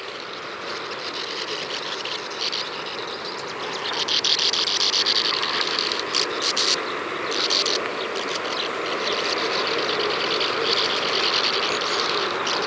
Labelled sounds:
Sand Martin (Riparia riparia)
- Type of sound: call, flight call
- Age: adult
- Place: Göksu deltası, Silifke, Mersin, Turkey
- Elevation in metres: 0
- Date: 2023-05-06 08:30